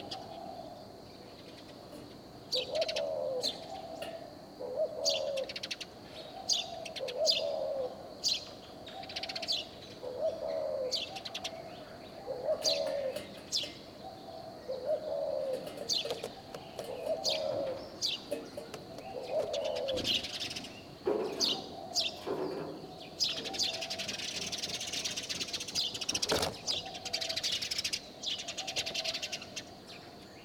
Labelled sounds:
Eurasian Tree Sparrow (Passer montanus)